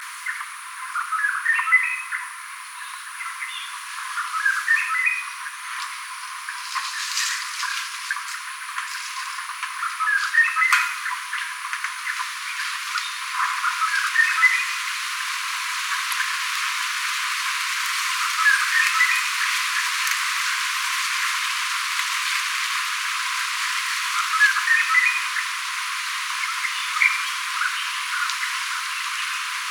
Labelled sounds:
Little Greenbul (Eurillas virens)
- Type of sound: song
- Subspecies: erythroptera
- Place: Lekki, Lagos, Nigeria
- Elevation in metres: 10
- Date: 2018-02-03 16:30
- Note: bulbul-type song with a stereotype phrase repeated constantly, recorded from the canopy walkway in a remnant primary coastal swamp forest